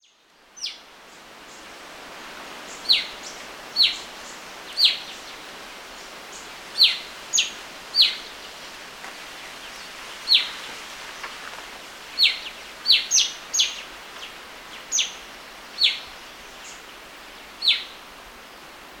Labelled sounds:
Mountain Bulbul (Ixos mcclellandii)
- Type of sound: call
- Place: Upper Border Police Checkpoint, Doi Lang, Thailand
- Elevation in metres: 2000
- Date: 2014-12-26 10:00